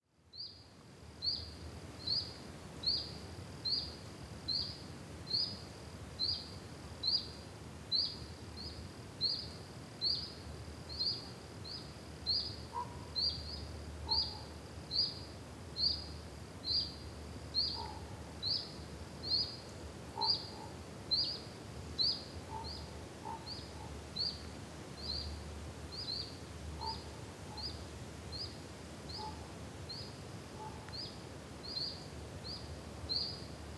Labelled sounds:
Common Chiffchaff (Phylloscopus collybita)
- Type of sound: call, sweeoo call
- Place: Naturpark Stromberg-Heuchelberg, Baden-Württemberg, Germany
- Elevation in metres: 400
- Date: 2017-07-18 17:22